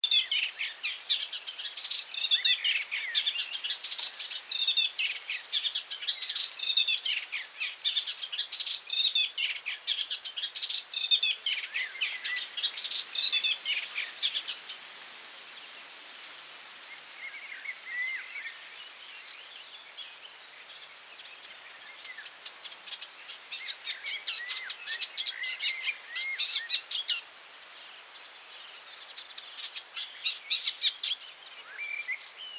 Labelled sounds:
Eastern Olivaceous Warbler (Iduna pallida)
- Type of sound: song
- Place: Arable land S of Povljana, Croatia
- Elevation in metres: 10
- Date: 2022-05-24 10:56